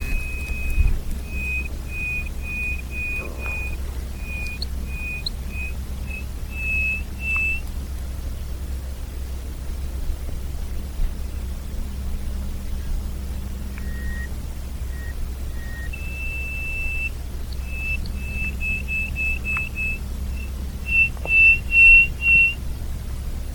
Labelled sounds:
Greater Hoopoe-Lark (Alaemon alaudipes)
- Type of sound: song
- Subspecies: alaudipes
- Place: north of Erg Chebbi, Morocco
- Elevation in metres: 400
- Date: 2011-03-20